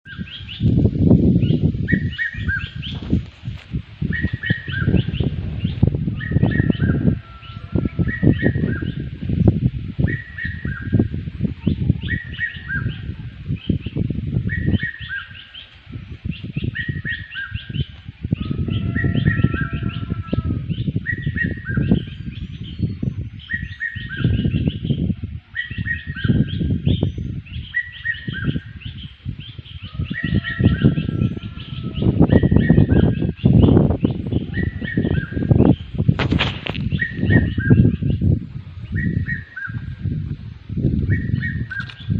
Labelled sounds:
Red-chested Cuckoo (Cuculus solitarius)
- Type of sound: song
- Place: Tarakea, Rombo, Kilimanjaro Region, Kenya
- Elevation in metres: 1600
- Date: 2020-02-15 10:08
- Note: heard on a fig tree near the tsavo river